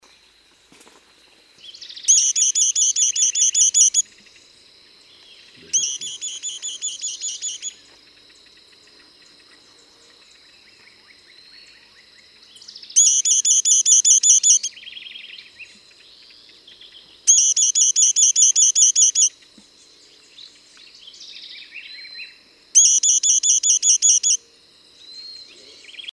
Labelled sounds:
White-throated Hummingbird (Leucochloris albicollis)
- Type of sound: song
- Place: Jundiaí, SP. Serra do Japi, Brazil
- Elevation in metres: 950
- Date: 2006-08-20 08:44
- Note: in tree in pasture